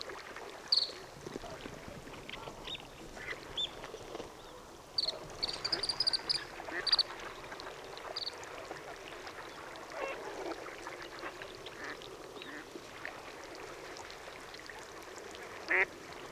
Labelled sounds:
Temminck's Stint (Calidris temminckii)
- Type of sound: flight call
- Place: Durgun, Khovd, Mongolia
- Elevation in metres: 1200
- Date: 2022-09-03 09:00